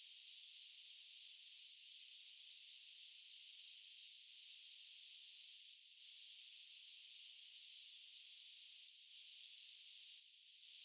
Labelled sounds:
European Robin (Erithacus rubecula)
- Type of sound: call